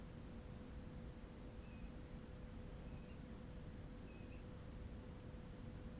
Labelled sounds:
Common Ringed Plover (Charadrius hiaticula)
- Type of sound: nocturnal flight call
- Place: Kleve (near Weeze), Düsseldorf, Nordrhein-Westfalen, Germany
- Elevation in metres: 30
- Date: 2020-09-07 02:13